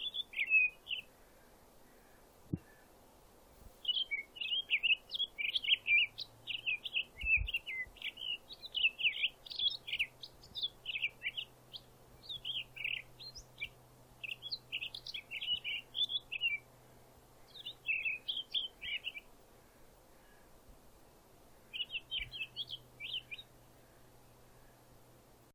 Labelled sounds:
Townsend's Solitaire (Myadestes townsendi)
- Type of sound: song